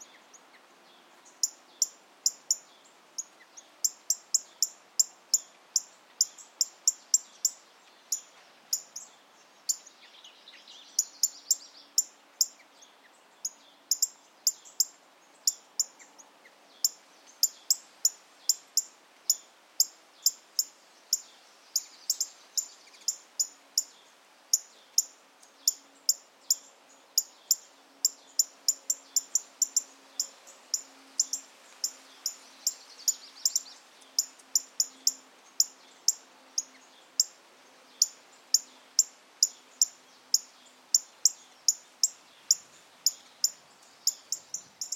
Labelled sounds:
Northern Cardinal (Cardinalis cardinalis)
- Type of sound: call